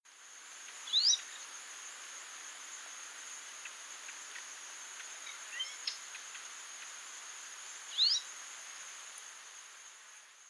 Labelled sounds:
Pygmy Sunbird (Hedydipna platura)
- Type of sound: call
- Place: Simal, Fatick, Senegal
- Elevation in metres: 5
- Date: 2020-01-18 18:30